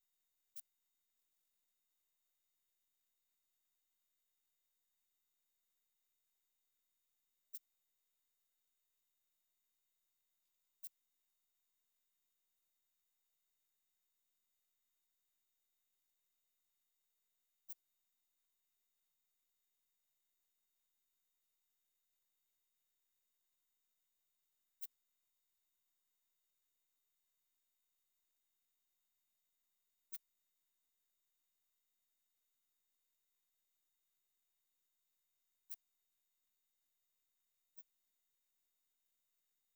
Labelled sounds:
Leptophyes boscii
- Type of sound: calling song
- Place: Arrondissement de Nice (near La Brigue), Alpes-Maritimes, Provence-Alpes-Côte d'Azur, France
- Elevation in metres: 1500
- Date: 2023-08-23 23:00